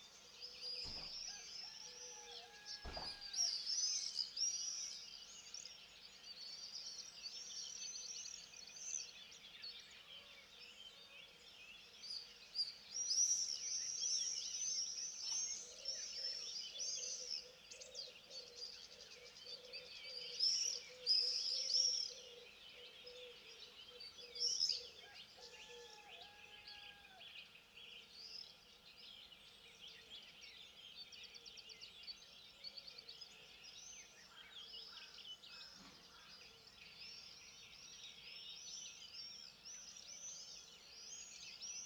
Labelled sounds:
Common Swift (Apus apus)
- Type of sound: flight call